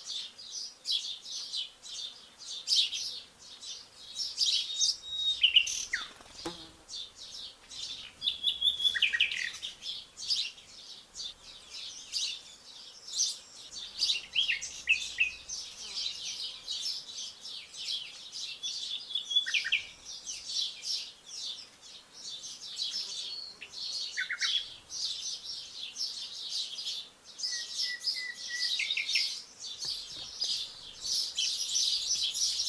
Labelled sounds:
House Sparrow (Passer domesticus)